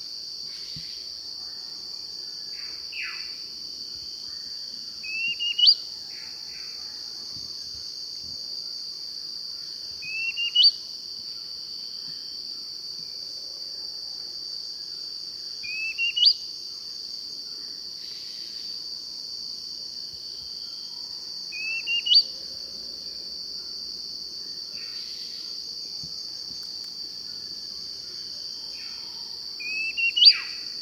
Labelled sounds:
Peruvian Tyrannulet (Zimmerius viridiflavus)
- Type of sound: song